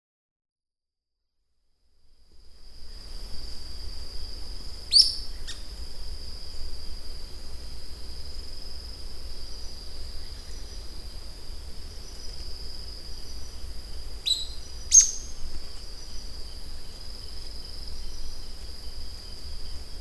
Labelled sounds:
Olivaceous Woodcreeper (Sittasomus griseicapillus)
- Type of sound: call
- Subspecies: olivaceus
- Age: adult
- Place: Poções, Bahia, Brazil
- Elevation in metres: 1000
- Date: 2021-06-14 15:49